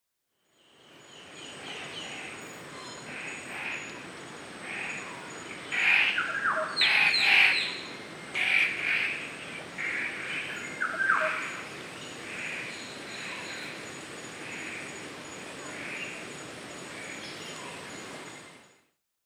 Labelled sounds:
Red-cheeked Parrot (Geoffroyus geoffroyi)
- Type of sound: flight call
- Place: Warador River, Batanta, West Papua, Indonesia
- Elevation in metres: 20
- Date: 2019-08-24 08:30
- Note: Low-pitched churring from a bird flying overhead. Recorded remotely in lowland forest along a river